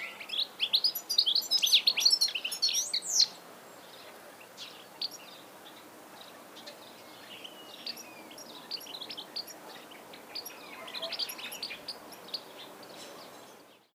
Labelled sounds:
European Goldfinch (Carduelis carduelis)
- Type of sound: song